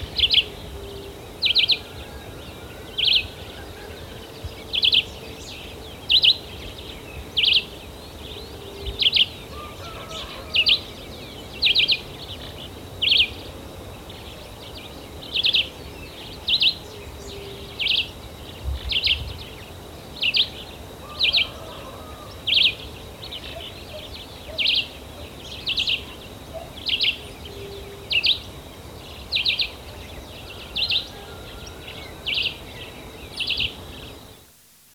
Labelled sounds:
Chivi Vireo (Vireo chivi)
- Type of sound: song